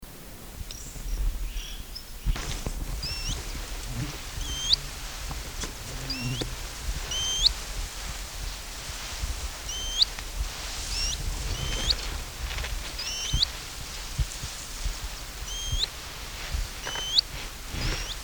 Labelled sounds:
Scribble-tailed Canastero (Asthenes maculicauda)
- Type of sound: call
- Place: Tucuman; El Infiernillo, Argentina
- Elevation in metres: 3200
- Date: 2003-02-12
- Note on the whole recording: Previously published on AVoCet as AV7912. Certainty: 100%. ID determined by: not specifically indicated; recordist normally sees birds recorded and indicates if any question; matches knowns. GPS: estimate from Google Earth. digitized from cassette